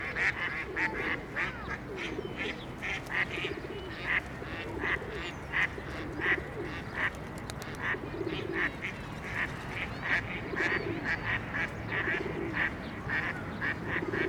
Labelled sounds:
Mallard (Anas platyrhynchos)
- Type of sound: call, duet
- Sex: female
- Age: adult
- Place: Wrocław Voivodeship (near Wrocław), Wrocław, Dolnośląskie, Poland
- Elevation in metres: 120
- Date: 2021-03-03 15:50
- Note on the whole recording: Comments: The same individuals in XC627459 Behaviour: Two females calling in duet Background Species: Corvus cornix, Passer domesticus, Sturnus vulgaris & Columba palumbus f. urbana ZOOM H1n